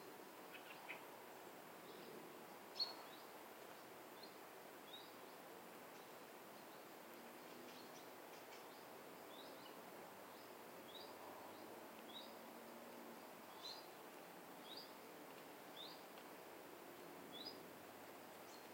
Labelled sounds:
Fieldfare (Turdus pilaris)